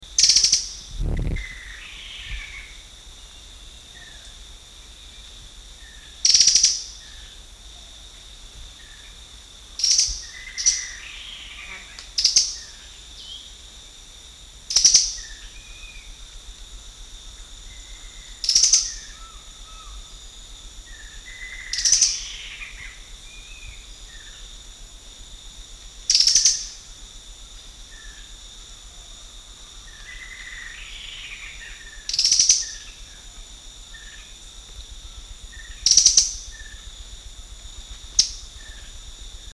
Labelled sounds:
Striped Woodcreeper (Xiphorhynchus obsoletus)
- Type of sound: call
- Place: Cristalino Jungle Lodge, MT, Brazil
- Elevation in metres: 240
- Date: 2004-04-29
- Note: Previously published on AVoCet as AV10060. Certainty: 100%. ID determined by: not specifically indicated; recordist normally sees birds recorded and indicates if any question; matches XC 47977. Response to playback. GPS: Google Earth. Habitat: igapo forest along river's edge. agitated